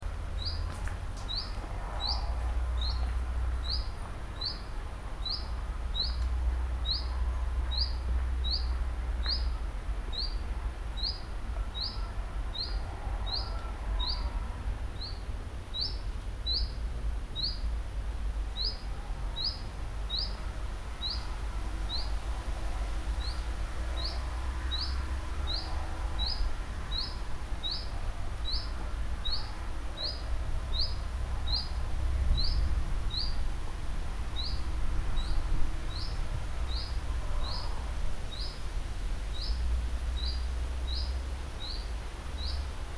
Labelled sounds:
Common Chiffchaff (Phylloscopus collybita)
- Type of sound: call
- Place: Terlago, Provincia di Trento, Trentino-Alto Adige, Italy
- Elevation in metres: 440
- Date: 2018-08-27 16:30